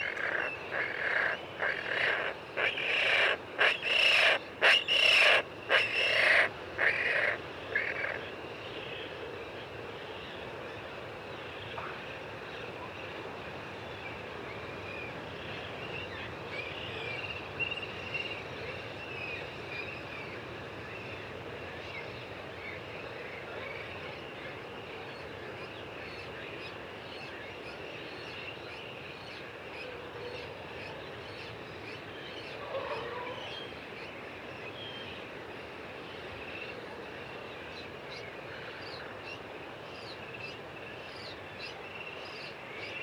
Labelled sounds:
Cassin's Auklet (Ptychoramphus aleuticus)
- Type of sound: song